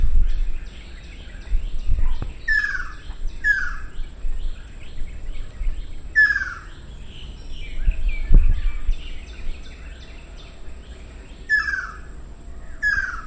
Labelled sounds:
Ruddy Kingfisher (Halcyon coromanda)
- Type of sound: song
- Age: adult
- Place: North Seberang Perai District (near Butterworth), Pulau Pinang, Malaysia
- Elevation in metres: 10
- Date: 2017-03-28 09:30